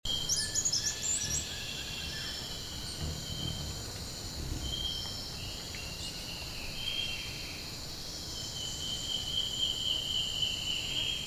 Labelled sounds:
Straight-billed Hermit (Phaethornis bourcieri)
- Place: PNN Chiribiquete, cuñaré, Colombia
- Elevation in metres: 350
- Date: 2000-01-11